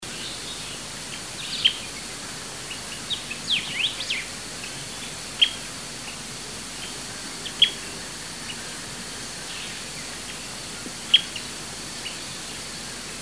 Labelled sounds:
Small-billed Elaenia (Elaenia parvirostris)
- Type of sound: call
- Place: Salta: Quebrada de la Horqueta 1, Argentina
- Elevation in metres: 1021
- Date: 2017-11-18 06:50